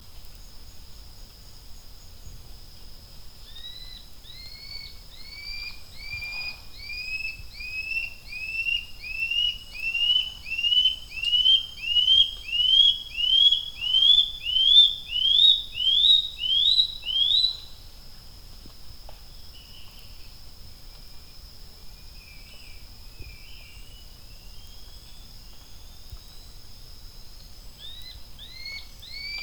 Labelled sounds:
Common Scale-backed Antbird (Willisornis poecilinotus)
- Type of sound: song
- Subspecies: duidae
- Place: Tabajos tracks, Sao Gabriel da Cachoeira, Amazonas, Brazil
- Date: 2006-07-24 06:30
- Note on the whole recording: ID certainty 100%. (Archiv. tape 393 side B track 35 seq. C)